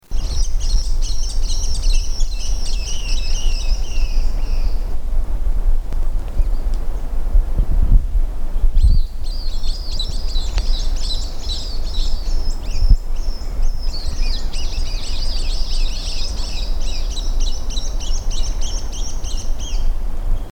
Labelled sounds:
White-collared Swift (Streptoprocne zonaris)
- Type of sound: call
- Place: Ecuador Mindo, Pichincha, Ecuador
- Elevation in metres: 1370
- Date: 2003-02-25